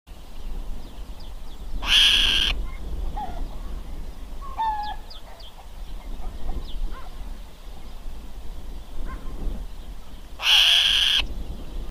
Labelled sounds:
Black-winged Kite (Elanus caeruleus)
- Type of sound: call, flight call
- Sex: female, male
- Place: espartinas, sevilla, andalucía, Spain
- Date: 2017-01-07